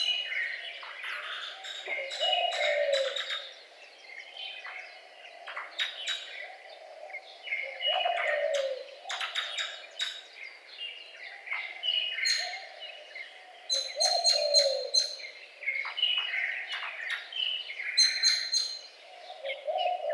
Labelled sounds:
Chinese Blackbird (Turdus mandarinus)
- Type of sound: call